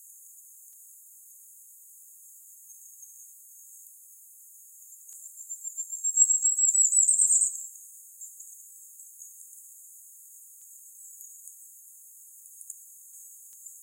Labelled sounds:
Common Firecrest (Regulus ignicapilla)